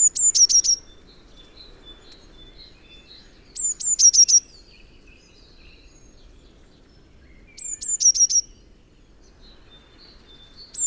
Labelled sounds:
Eurasian Blue Tit (Cyanistes caeruleus)
- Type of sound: song